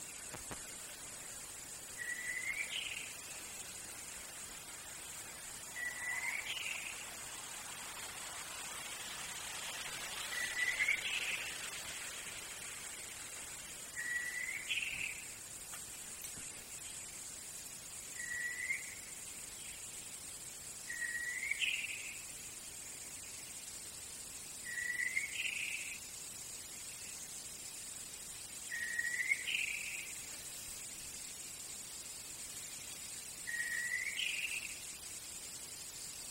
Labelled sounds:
Marbled Wren-Babbler (Turdinus marmoratus)
- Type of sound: song
- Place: Fraser's Hill, Pahang, Malaysia
- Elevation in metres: 1200
- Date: 2015-03-16 10:30